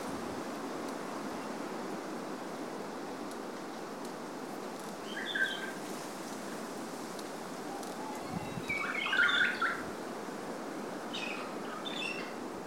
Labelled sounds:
New Zealand Kaka (Nestor meridionalis)